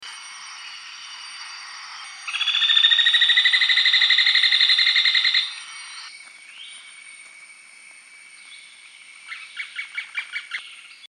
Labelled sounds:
Buff-necked Woodpecker (Meiglyptes tukki)
- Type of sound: call, song
- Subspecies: tukki
- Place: Forest Research Institute Malaysia FRIM, Malaysia
- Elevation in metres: 260
- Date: 2019-12-19 09:12
- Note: Four birds feeding in a loose group